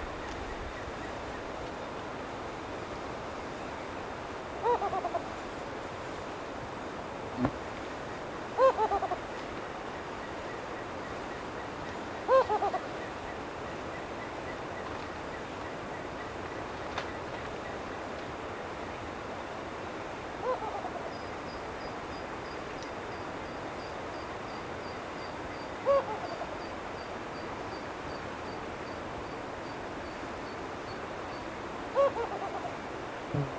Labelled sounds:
Jocotoco Antpitta (Grallaria ridgelyi)